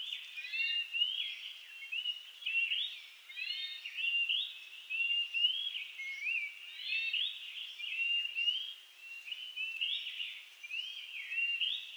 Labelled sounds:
Greater Pewee (Contopus pertinax)
- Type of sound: dawn song